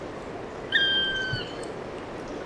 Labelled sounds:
Black Woodpecker (Dryocopus martius)
- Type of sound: song
- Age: adult
- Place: Espérou Col de la Serreyrède (near Valleraugue), Gard, Occitanie, France
- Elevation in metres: 1300
- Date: 2021-02-09 15:13
- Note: Tascam DR05, Dodotronic Parabole. One song